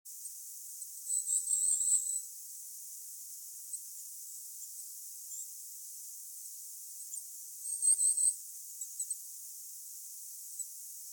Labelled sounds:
Goldcrest (Regulus regulus)
- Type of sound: call
- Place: Augsburg, Siebentischwald, Siebenbrunner Quellflur, Germany
- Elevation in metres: 500
- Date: 2012-12-06 08:00